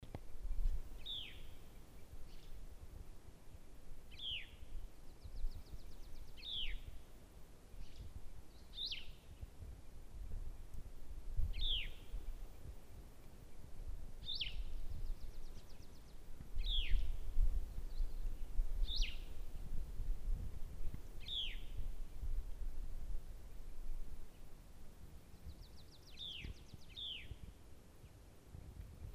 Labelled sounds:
Plumbeous Vireo (Vireo plumbeus)
- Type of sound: song
- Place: Show Low, Navajo County, Arizona, United States
- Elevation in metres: 2100
- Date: 2016-04-27 08:30